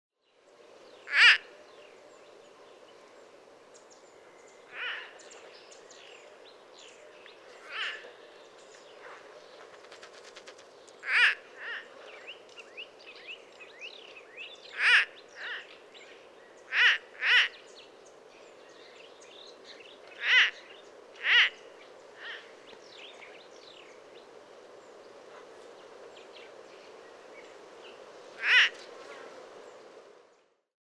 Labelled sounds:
Splendid Starling (Lamprotornis splendidus)
- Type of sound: call
- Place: Mbulo forest, North-western province, Zambia
- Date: 2019-09-27 08:30